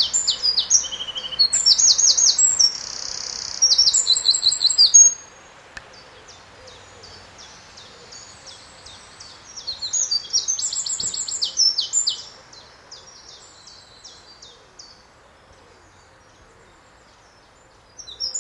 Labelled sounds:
Eurasian Wren (Troglodytes troglodytes)
- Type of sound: song